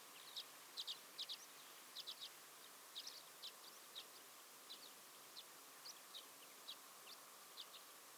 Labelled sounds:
Lesser Redpoll (Acanthis cabaret)
- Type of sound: flight call
- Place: Orp-Jauche, Brabant Wallon, Wallonie, Belgium
- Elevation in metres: 100
- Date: 2020-10-09 13:50